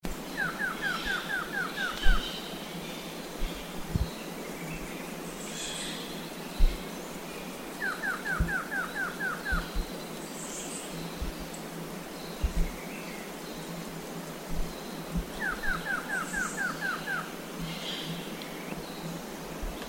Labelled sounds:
Variable Antshrike (Thamnophilus caerulescens)
- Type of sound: song
- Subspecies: gilvigaster
- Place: Parque Anhanguera, São Paulo - SP, Brazil
- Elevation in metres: 800
- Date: 2010-01-21 10:00